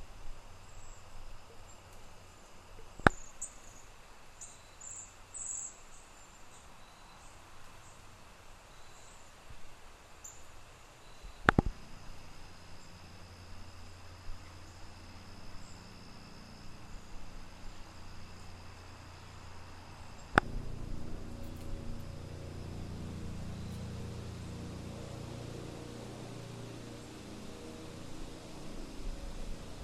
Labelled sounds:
Cedar Waxwing (Bombycilla cedrorum)
- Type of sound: call